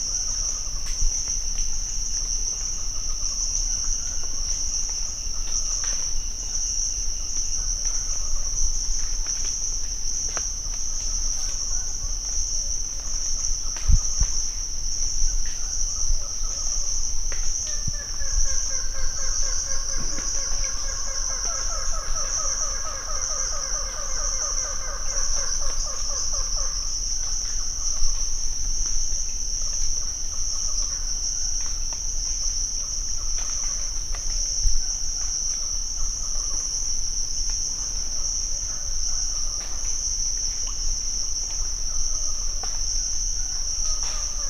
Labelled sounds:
Cryptic Forest Falcon (Micrastur mintoni)